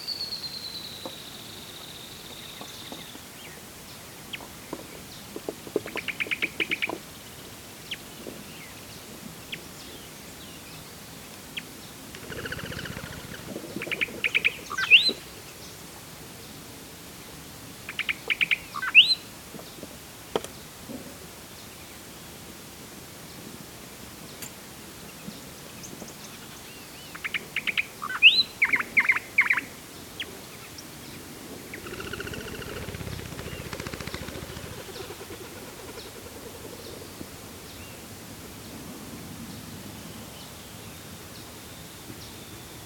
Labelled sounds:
Patagonian Mockingbird (Mimus patagonicus)
- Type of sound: song